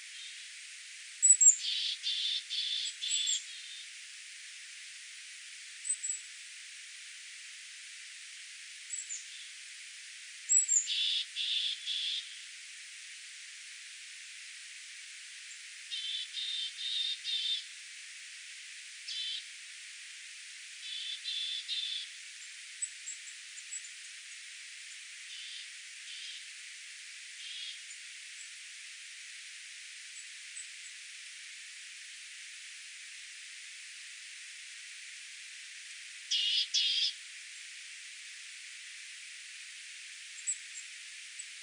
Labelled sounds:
Willow Tit (Poecile montanus)
- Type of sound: call